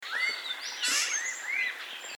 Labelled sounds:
Helmet Vanga (Euryceros prevostii)
- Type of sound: call
- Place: Iaroka Forest, Moramanga District, Toamasina Province, Madagascar
- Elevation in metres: 1100
- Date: 2019-08-26
- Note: bird in mixed species flock; calls whilst foraging